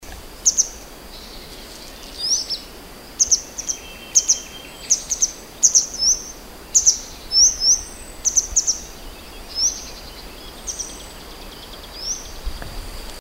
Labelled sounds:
Grey Wagtail (Motacilla cinerea)
- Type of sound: call, song
- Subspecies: cinerea
- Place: Chateau de Camon, Camon, France
- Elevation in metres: 300
- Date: 2011-05-10
- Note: A mated pair that nest in the tower at Camon, here in the cemetary next to it keeping a weary eye on a cat